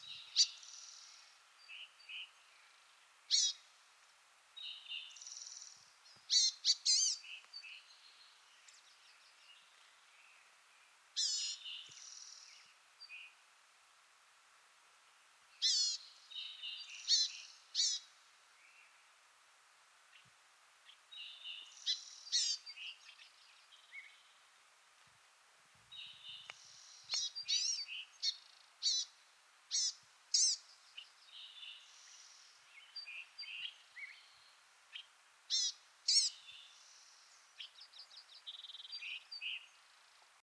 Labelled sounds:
Blue-grey Gnatcatcher (Polioptila caerulea)